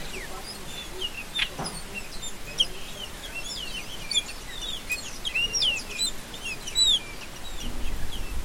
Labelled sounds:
Greyish Baywing (Agelaioides badius)
- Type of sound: song
- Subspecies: badius
- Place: Jaguar Lodge, Brazil
- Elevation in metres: 110
- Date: 2017-07-24 11:15